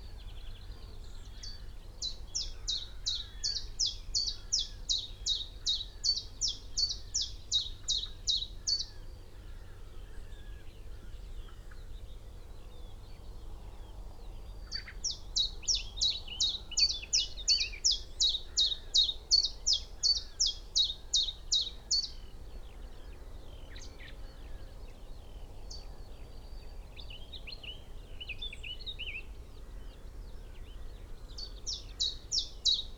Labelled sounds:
Common Chiffchaff (Phylloscopus collybita)
- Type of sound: song